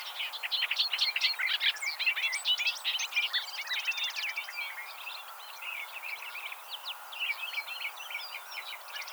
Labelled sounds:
Bobolink (Dolichonyx oryzivorus)
- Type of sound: song
- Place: Mike Long's Woods Road, Page County, Virginia, United States
- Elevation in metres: 260
- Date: 2003-05-10 12:22